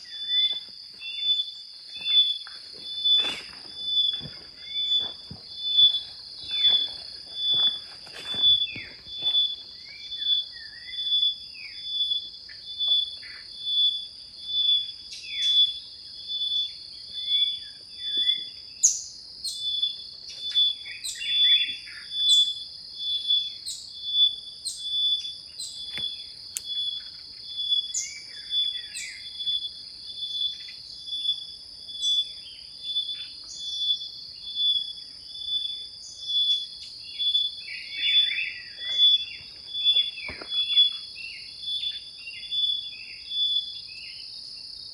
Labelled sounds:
Black-faced Rufous Warbler (Bathmocercus rufus)
- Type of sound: song
- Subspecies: vulpinus
- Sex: male
- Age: adult
- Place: Kinkiizi (near Buhoma), Kanungu, Western Region, Uganda
- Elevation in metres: 1500
- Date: 2021-07-25 09:15